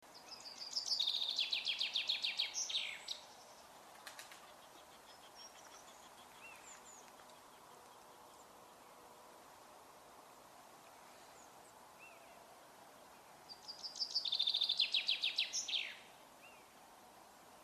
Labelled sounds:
Common Chaffinch (Fringilla coelebs)
- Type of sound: song
- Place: Heiligenberg (Heidelberg), Karlsruhe, Baden-Württemberg, Germany
- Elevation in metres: 440
- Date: 2019-02-18 10:09